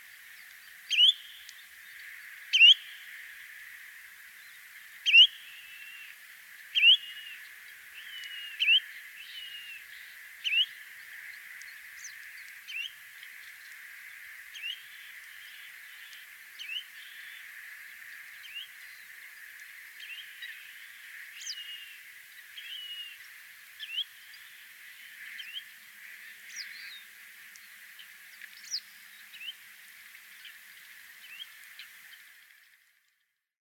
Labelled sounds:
Spotted Redshank (Tringa erythropus)